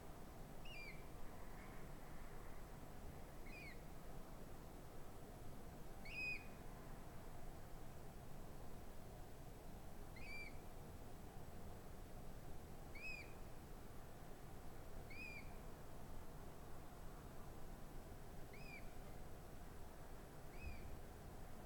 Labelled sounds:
European Golden Plover (Pluvialis apricaria)
- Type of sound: call, flight call, nocturnal flight call
- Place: Stiens, Leeuwarden, Friesland, Netherlands
- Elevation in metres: 0
- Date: 2021-08-17 23:41
- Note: Zoom H5 nocmig recording. Sounds like Haematopus ostralegus? But I'm not so certain, it just sounds a bit different